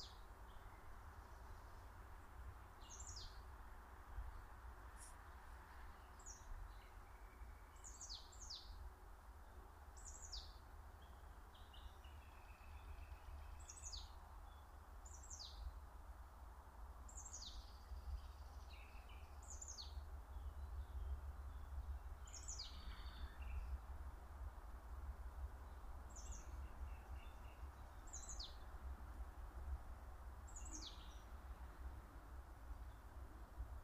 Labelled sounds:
Marsh Tit (Poecile palustris)
- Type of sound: call